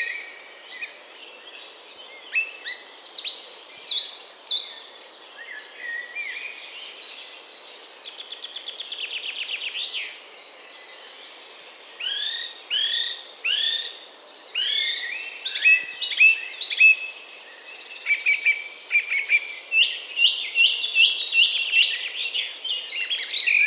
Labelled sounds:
Song Thrush (Turdus philomelos)
- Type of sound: song